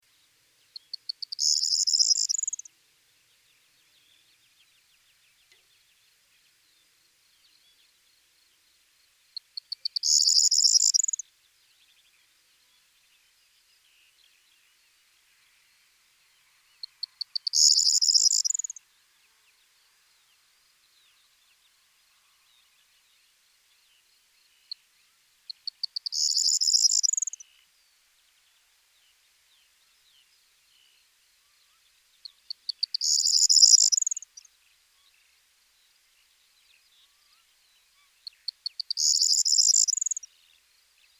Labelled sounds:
Corn Bunting (Emberiza calandra)
- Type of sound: song
- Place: Fields near Krubin vilage, Poland
- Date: 2012-05-23 19:00